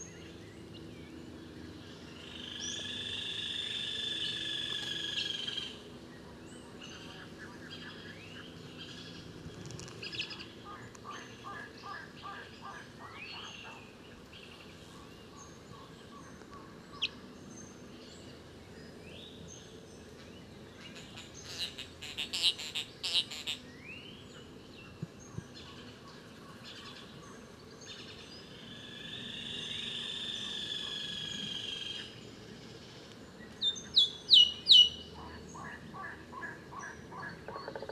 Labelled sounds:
Grey-crowned Woodpecker (Colaptes auricularis)